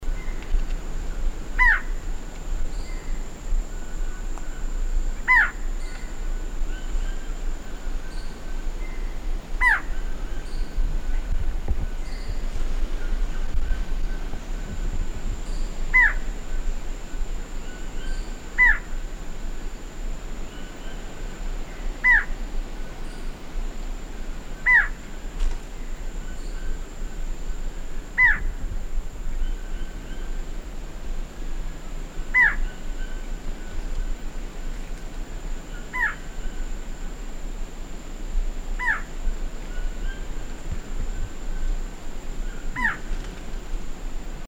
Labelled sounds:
Mouse-colored Antshrike (Thamnophilus murinus)
- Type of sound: call
- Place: São Gabriel da Cachoeira, Amazonas, Brazil
- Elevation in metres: 70
- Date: 1998-12-16 16:44
- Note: right bank of rio Negro - terra firme forest - pair seen - calls probably by male